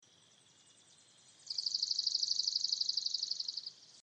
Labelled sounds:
Swamp Sparrow (Melospiza georgiana)
- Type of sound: song
- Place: Cold Lake, Alberta, Canada
- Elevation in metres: 550
- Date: 2013-06-04 04:17